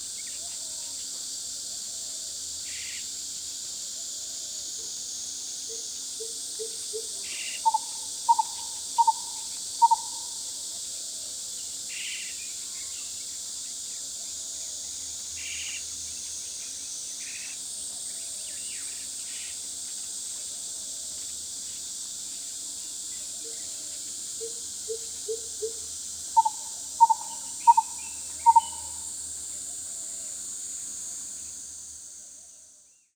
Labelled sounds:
Lesser Coucal (Centropus bengalensis)
- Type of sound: song